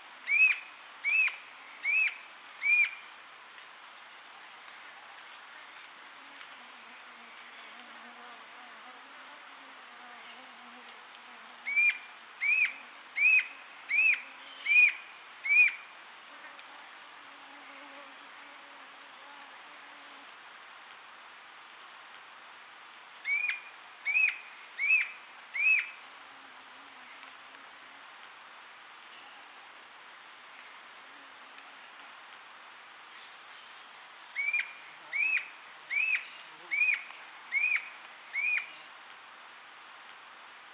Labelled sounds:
Sclater's Antwren (Myrmotherula sclateri)
- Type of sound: song